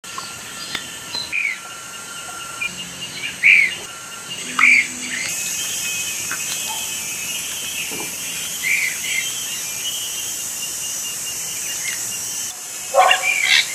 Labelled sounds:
Brown-crested Flycatcher (Myiarchus tyrannulus)
- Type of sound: song
- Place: Reserva do Setor Sítio de Recreio Caraíbas-Goiânia, Goiás, Brazil
- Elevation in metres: 750
- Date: 2018-10-11 10:09